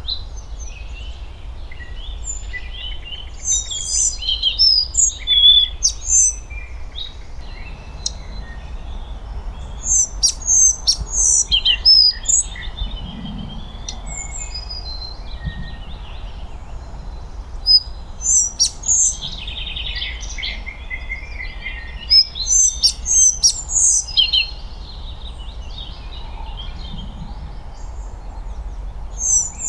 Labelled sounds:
Collared Flycatcher (Ficedula albicollis)